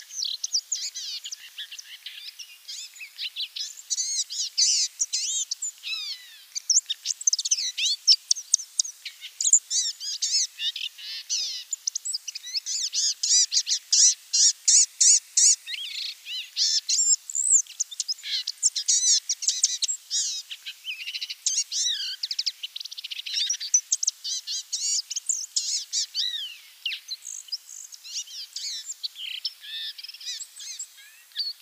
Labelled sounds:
Blue-grey Gnatcatcher (Polioptila caerulea)